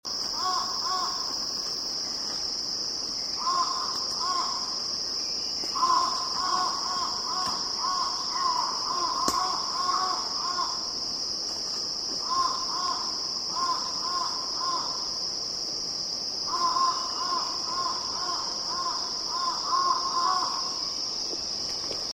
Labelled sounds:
Brown-headed Crow (Corvus fuscicapillus)
- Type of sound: call
- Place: Saporkren, Waigeo Selatan, Kabupaten Raja Ampat, Papua Barat, Indonesia
- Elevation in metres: 200
- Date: 2015-06-26 08:00